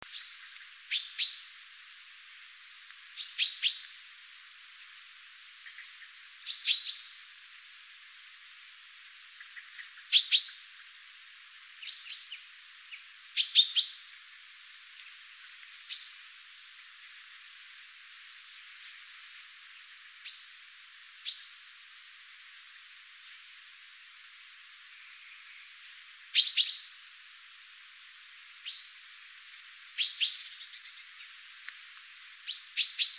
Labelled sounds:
Common Chaffinch (Fringilla coelebs)
- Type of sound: alarm call, call
- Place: Ruotila, Kouvola, Kymenlaakso, Finland
- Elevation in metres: 40
- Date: 2013-07-26 06:09